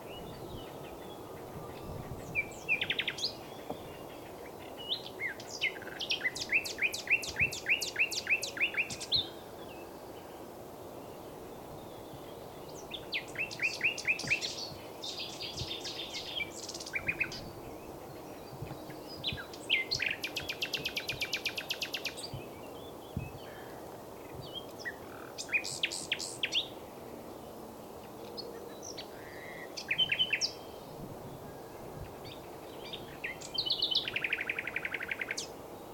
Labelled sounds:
Common Nightingale (Luscinia megarhynchos)
- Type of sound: song